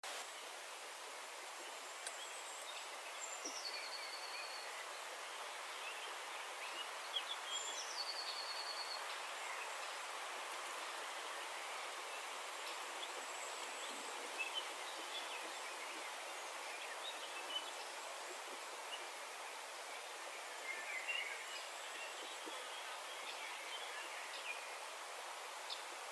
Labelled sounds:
Eurasian Blue Tit (Cyanistes caeruleus)
- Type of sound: song
- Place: Augsburg, Hugenotten Weg -7brusta.nihol, Germany
- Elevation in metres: 500
- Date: 2017-05-23 13:00